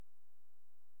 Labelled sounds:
Canariola emarginata
- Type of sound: calling song
- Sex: male
- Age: adult
- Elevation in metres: 1350
- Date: 2017-07-14 00:11
- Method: studio recording